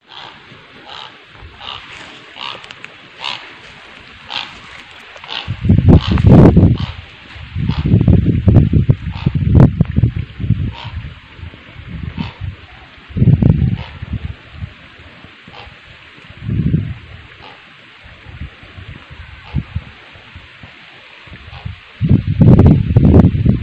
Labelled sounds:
Black-headed Heron (Ardea melanocephala)
- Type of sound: call, flight call
- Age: adult
- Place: Mandegee farm, oloitoktok, Kenya
- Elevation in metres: 1500
- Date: 2021-06-01 12:12
- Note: first seen circling above tree tops in a marshy area then perched while calling